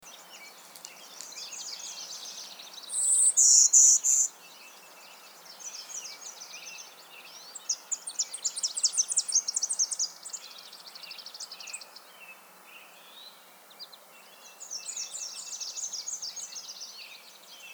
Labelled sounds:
Golden-winged Warbler (Vermivora chrysoptera)
- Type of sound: song
- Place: Elsen's Hill, DuPage County, Illinois, United States
- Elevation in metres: 240
- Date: 2018-05-07 06:46